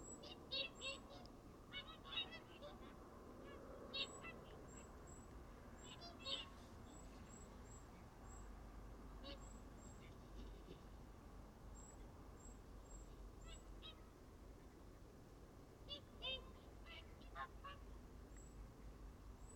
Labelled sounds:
Whooper Swan (Cygnus cygnus)
- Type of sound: call